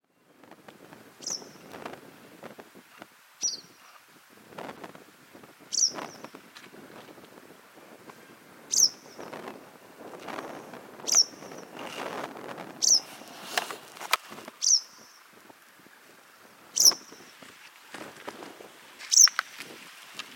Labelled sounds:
Western Yellow Wagtail (Motacilla flava)
- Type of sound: call
- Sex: female
- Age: adult
- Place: Chatanga, Taymyrsky Dolgano-Nenetsky District, Krasnoyarsk Krai, Russian Federation
- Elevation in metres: 50
- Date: 2015-07-09 10:30